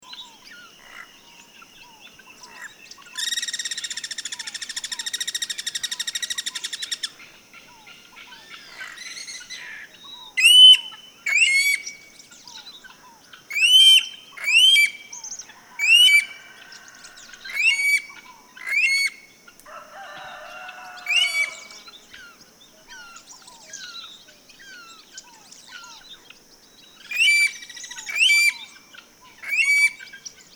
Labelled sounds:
Guira Cuckoo (Guira guira)
- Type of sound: alarme
- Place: Sítio Sapupara, Maranguape-CE, Ceará, Brazil
- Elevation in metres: 100
- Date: 2016-06-04 06:20